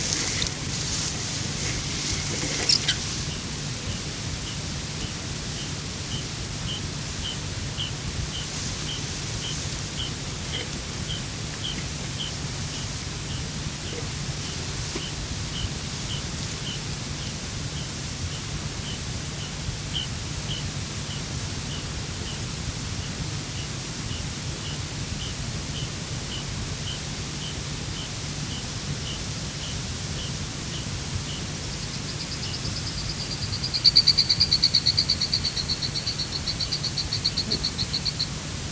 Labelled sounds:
Vilcabamba Tapaculo (Scytalopus urubambae)